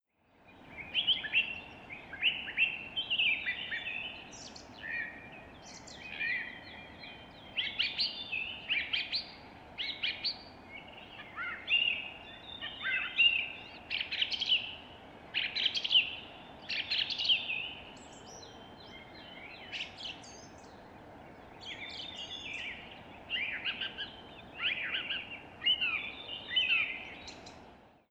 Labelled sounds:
Song Thrush (Turdus philomelos)
- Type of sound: song
- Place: Överrödå, Umeå, Västerbottens län, Sweden
- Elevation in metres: 280
- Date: 2021-05-09 07:00